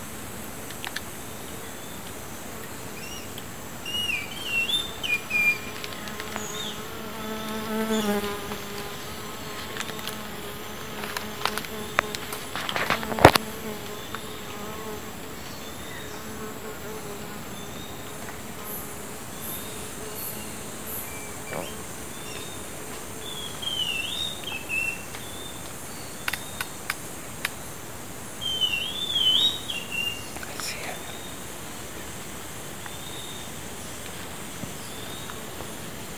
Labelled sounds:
Foothill Schiffornis (Schiffornis aenea)
- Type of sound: song
- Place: Reserva Natural La Isla Escondida, Orito, Putumayo, Colombia
- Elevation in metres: 850
- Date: 2021-10-27 11:00
- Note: Two birds but only one responding to playback